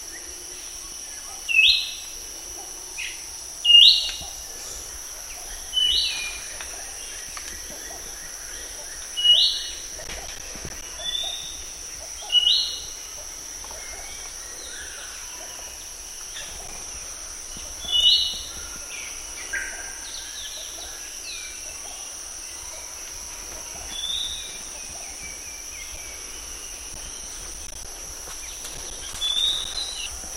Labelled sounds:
Malayan Black-capped Babbler (Pellorneum nigrocapitatum)
- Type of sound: song
- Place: Taman Negara, Sungai Relau, Merapoh, Pahang, Malaysia
- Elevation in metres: 180
- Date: 2014-08-02 09:30